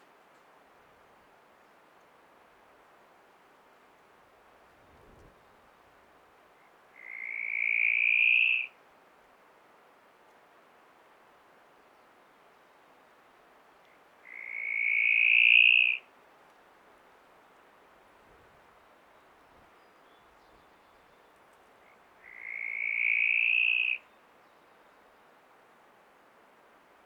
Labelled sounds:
Stripe-headed Antpitta (Grallaria andicolus)
- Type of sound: song